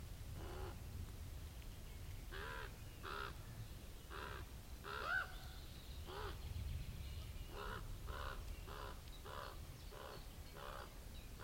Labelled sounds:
Northern Raven (Corvus corax)
- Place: Vysoké Tatry, Poprad District, Prešov Region, Slovakia
- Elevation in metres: 100
- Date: 2023-06-07 18:30